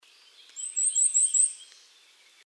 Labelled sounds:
Cape May Warbler (Setophaga tigrina)
- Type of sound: song
- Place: Beatton Provincial Park, British Columbia, Canada
- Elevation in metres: 700
- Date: 2014-06-18 05:26
- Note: not seen (despite playback); heard occasionally, only one song recorded; in tall boreal forest